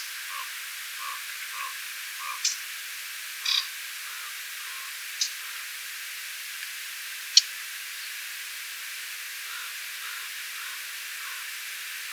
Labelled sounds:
Sedge Warbler (Acrocephalus schoenobaenus)
- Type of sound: call